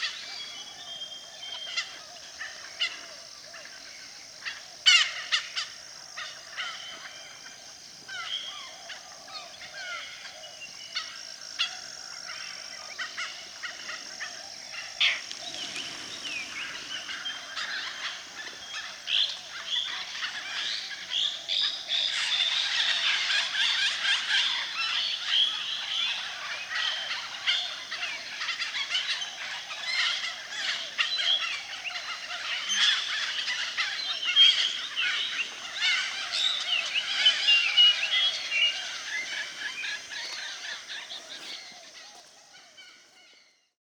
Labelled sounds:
Red-breasted Parakeet (Psittacula alexandri)
- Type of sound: call